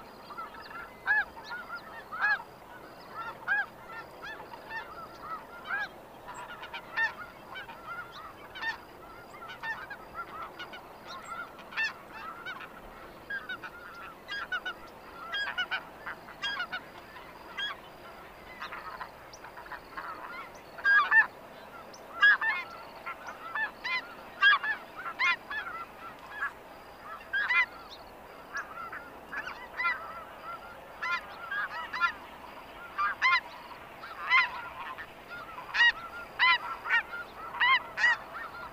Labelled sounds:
Snow Goose (Anser caerulescens)